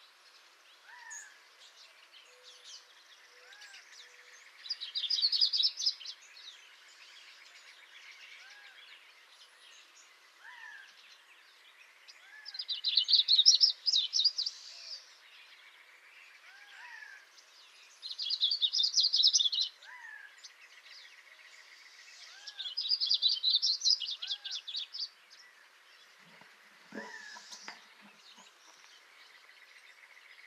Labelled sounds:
Audubon's Warbler (Setophaga auduboni)